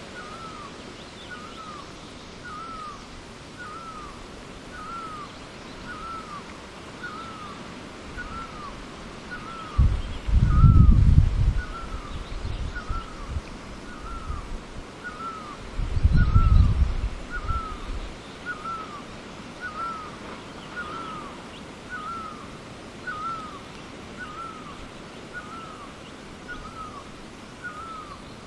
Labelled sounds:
Great Barbet (Psilopogon virens)